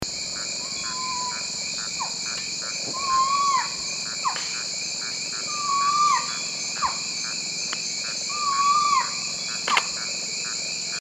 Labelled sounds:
Pavonine Quetzal (Pharomachrus pavoninus)
- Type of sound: song
- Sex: male
- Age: adult
- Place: Rio Javarí, AM. Reserva Natural Palmarí, Brazil
- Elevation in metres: 80
- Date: 2020-09-21 08:00